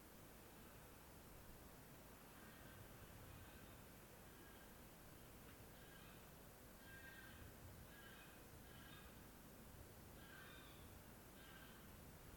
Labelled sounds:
Greylag Goose (Anser anser)
- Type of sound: nocturnal flight call
- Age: adult
- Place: Rùm, Highland Council, Scotland, United Kingdom
- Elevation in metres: 10
- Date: 2021-04-19 02:31